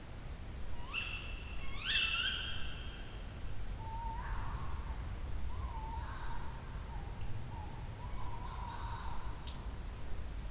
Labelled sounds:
Tawny Owl (Strix aluco)
- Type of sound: call, song
- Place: Ambazac, Haute-Vienne, Nouvelle-Aquitaine, France
- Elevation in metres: 380
- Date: 2021-04-29 02:00